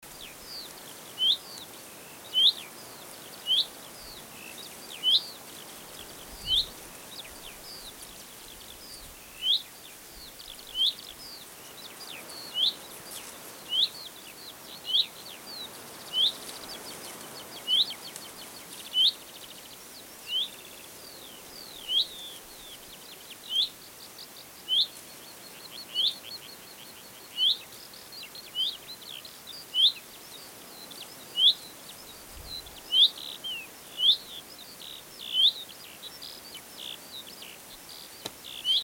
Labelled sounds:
Common Chaffinch (Fringilla coelebs)
- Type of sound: call
- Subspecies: gengleri
- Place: Terrington St Clement, Norfolk, United Kingdom
- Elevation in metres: 2
- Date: 2005-03-27 11:00